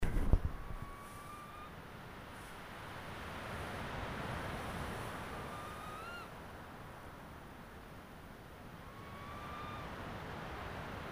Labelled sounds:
Northern Saw-whet Owl (Aegolius acadicus)
- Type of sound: call
- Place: Bonanza Beach, Rennel Sound, Haida Gwaii, British Columbia, Canada
- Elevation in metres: 0
- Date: 2017-10-19 21:00